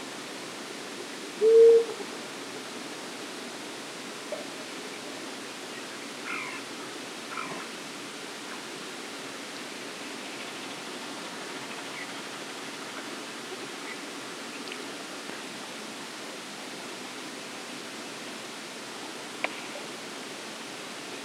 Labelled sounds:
Little Buttonquail (Turnix velox)
- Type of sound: song